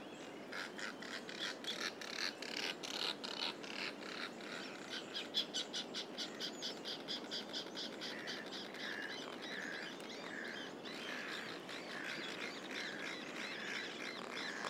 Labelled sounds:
Brown Noddy (Anous stolidus)
- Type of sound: call